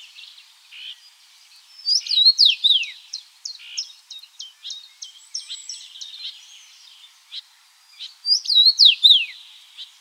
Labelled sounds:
Common Rosefinch (Carpodacus erythrinus)
- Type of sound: song